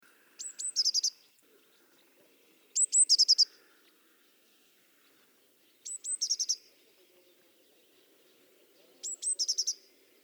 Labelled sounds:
Eurasian Blue Tit (Cyanistes caeruleus)
- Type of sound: song
- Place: Helgøya, Ringsaker, Hedmark, Norway
- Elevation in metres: 280
- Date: 2022-02-22 14:44